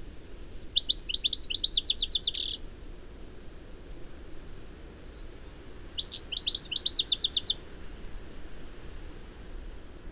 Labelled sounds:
European Goldfinch (Carduelis carduelis)